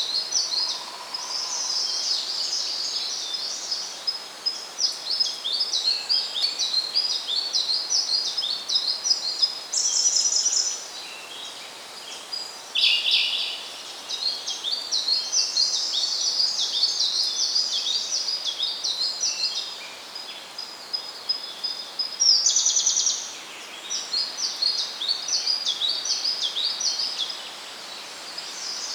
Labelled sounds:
Common Chiffchaff (Phylloscopus collybita)
- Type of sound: song